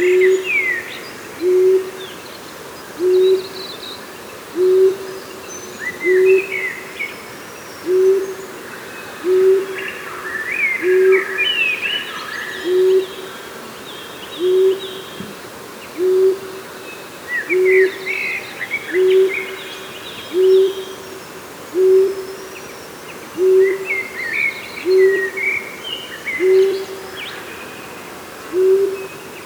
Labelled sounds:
Brush Bronzewing (Phaps elegans)
- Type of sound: song